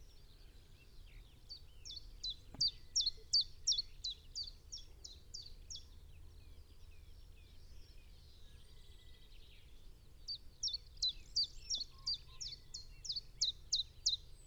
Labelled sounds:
Common Chiffchaff (Phylloscopus collybita)
- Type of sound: song
- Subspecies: collybita
- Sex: male
- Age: adult
- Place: Ryedale District (near West Lutton), North Yorkshire, England, United Kingdom
- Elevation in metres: 80
- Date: 2023-04-08 07:52